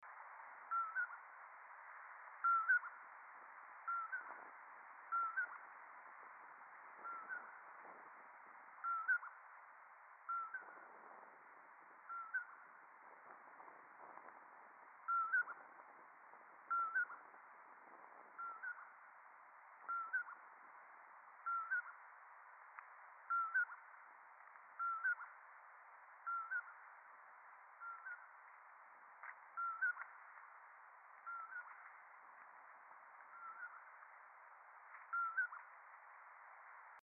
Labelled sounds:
Common Poorwill (Phalaenoptilus nuttallii)
- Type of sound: song
- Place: Santa Fe National Forest (near Los Alamos), Los Alamos County, New Mexico, United States
- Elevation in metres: 2300
- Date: 2015-04-30 09:00
- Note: This recording was made with a Sennheiser MKE 600 shotgun mic into a Zoom H6 portable recorder. The bird was distant and there was a tremendous amount of wind noise, so Adobe Audition's FFT filter was used to knock out most of the spectrum outside of the 1 kHz to 2kHz band. This retained all of the bird song content and removed most of the wind noise. I could have gotten much closer to the bird, but decided to wait for a less-windy day to get a quality recording